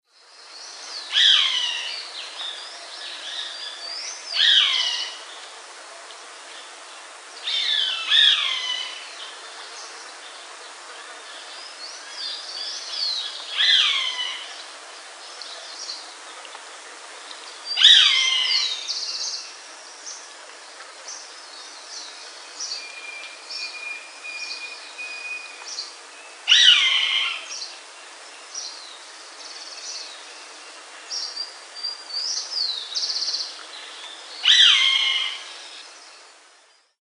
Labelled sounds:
Roadside Hawk (Rupornis magnirostris)
- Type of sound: call
- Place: Saladillo, Buenos Aires, Argentina